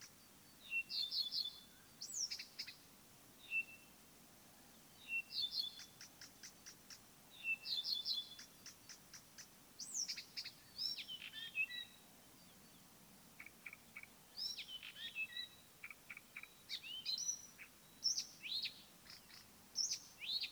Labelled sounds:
Blyth's Reed Warbler (Acrocephalus dumetorum)
- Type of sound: song